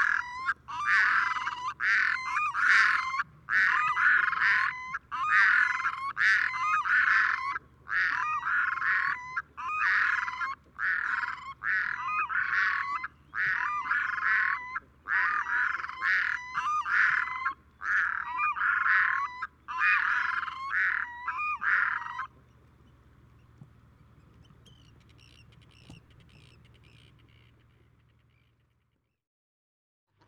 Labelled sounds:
Red-throated Loon (Gavia stellata)